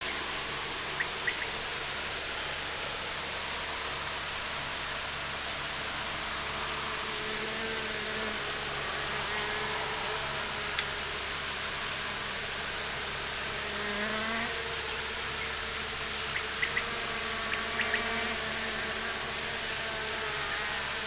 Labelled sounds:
Common Quail (Coturnix coturnix)
- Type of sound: song
- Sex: male
- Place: Kungs-Husby kyrka, Enköpings kommun, Uppland, Sweden
- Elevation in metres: 20
- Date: 2015-06-22 00:34